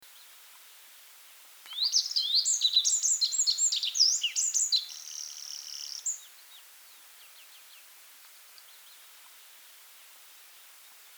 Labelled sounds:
Olive-backed Pipit (Anthus hodgsoni)
- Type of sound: song
- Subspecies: yunnanensis
- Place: Mongonmorit, Tov, Mongolia
- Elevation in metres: 2000
- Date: 2017-06-08 05:04